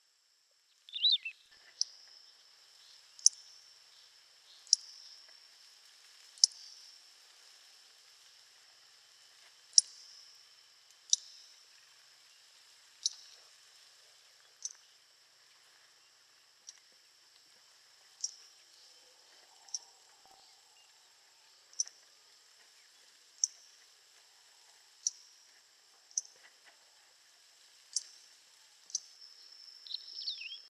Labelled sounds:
Wedge-tailed Grass Finch (Emberizoides herbicola)